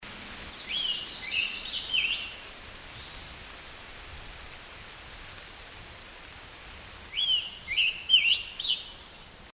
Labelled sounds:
Scarlet Tanager (Piranga olivacea)
- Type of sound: song
- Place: Cherohala Skyway, lake overlook, Tennessee, United States
- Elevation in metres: 1000
- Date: 2013-05-23 09:30